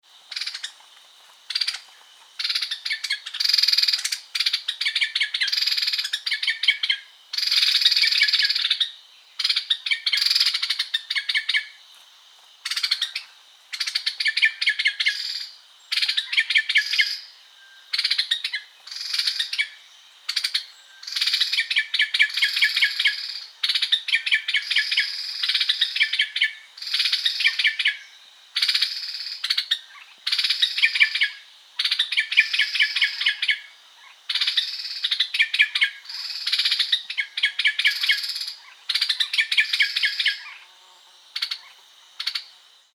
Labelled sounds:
Little Greenbul (Eurillas virens)
- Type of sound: song
- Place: Kasanka National Park, Zambia
- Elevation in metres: 1200
- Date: 2020-03-05
- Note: agitated response to playback